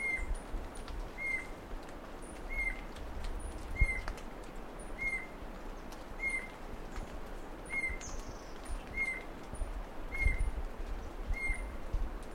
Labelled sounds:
White-bellied Antpitta (Grallaria hypoleuca)
- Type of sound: song - call - song